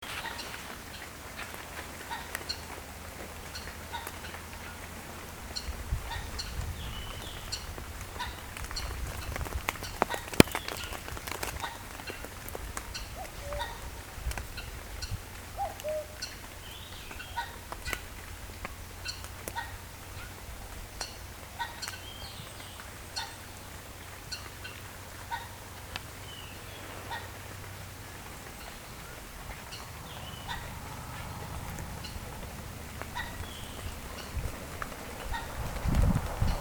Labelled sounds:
Common Pheasant (Phasianus colchicus)
- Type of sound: call
- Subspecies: pallasi
- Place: Khasanskiy rayon, Primorskiy kray, Russian Federation
- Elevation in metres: 130
- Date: 2015-05-28 05:30